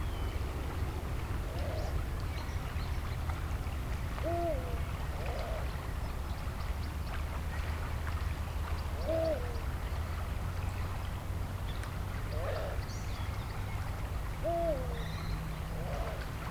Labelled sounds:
Eurasian Eagle-Owl (Bubo bubo)